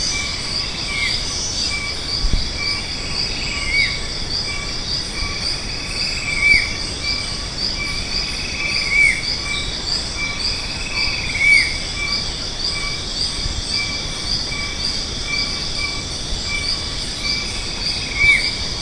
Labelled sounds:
Spot-winged Antshrike (Pygiptila stellaris)
- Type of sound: song